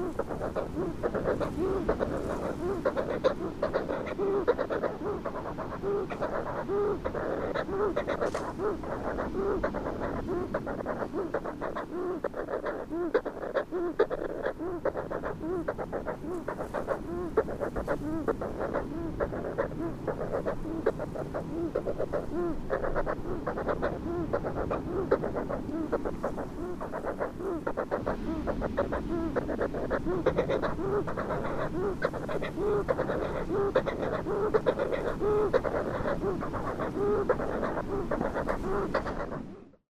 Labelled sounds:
Short-tailed Shearwater (Ardenna tenuirostris)
- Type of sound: call